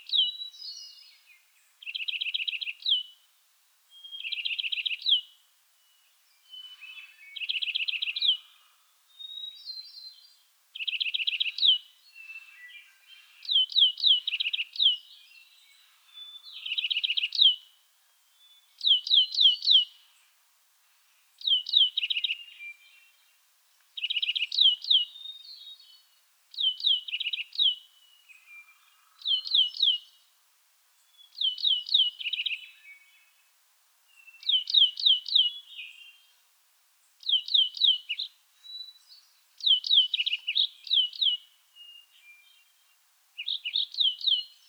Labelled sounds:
Olive Warbler (Peucedramus taeniatus)
- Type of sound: dawn song